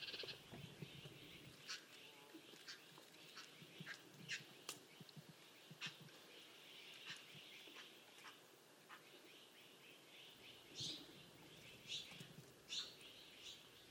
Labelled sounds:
Mexican Jay (Aphelocoma wollweberi)
- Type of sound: call